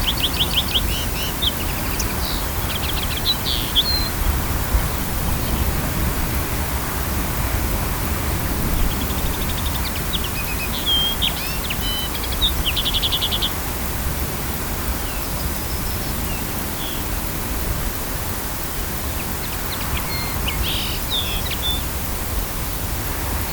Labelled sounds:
Common Linnet (Linaria cannabina)